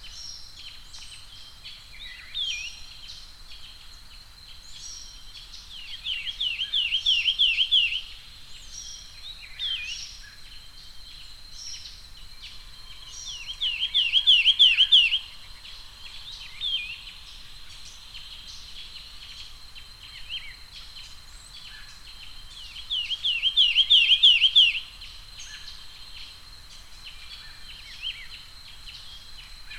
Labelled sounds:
Lemon-chested Greenlet (Hylophilus thoracicus)
- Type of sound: song